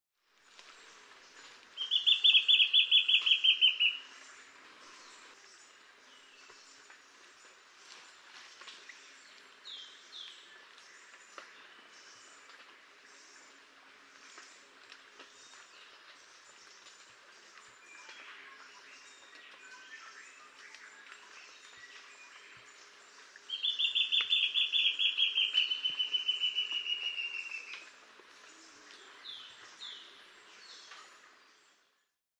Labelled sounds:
Western Fire-eye (Pyriglena maura)
- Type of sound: song
- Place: Piedra del Amor, Huila, Colombia
- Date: 2021-11-16 07:00